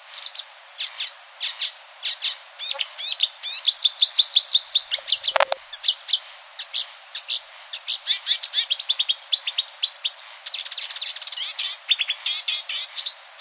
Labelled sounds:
Marsh Warbler (Acrocephalus palustris)